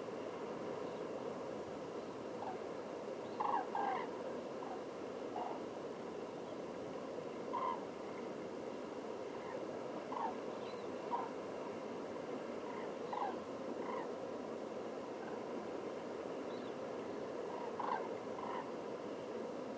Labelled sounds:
Common Crane (Grus grus)
- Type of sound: nocturnal flight call